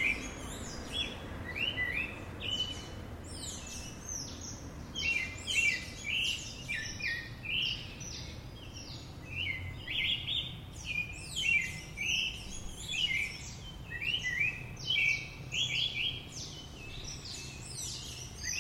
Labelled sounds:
Black-billed Thrush (Turdus ignobilis)
- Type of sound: dawn song